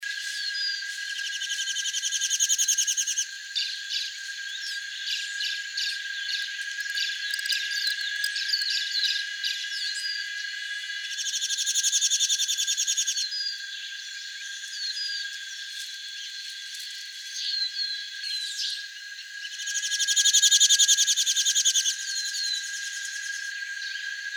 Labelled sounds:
Yellow-winged Tanager (Thraupis abbas)
- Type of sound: call, song
- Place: Paval, Chiapas, Mexico
- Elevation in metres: 500
- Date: 2015-03-29 09:30
- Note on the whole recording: from bare limb on high tree, over-recorded in part, otherwise messy recording, but some loud tanager songs, too; several intervals shortened